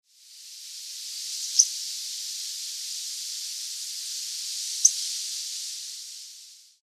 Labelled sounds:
Grey-flanked Cinclodes (Cinclodes oustaleti)
- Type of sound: call
- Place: Punta de Tralca, San Antonio, V Region, Chile
- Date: 2001-07-22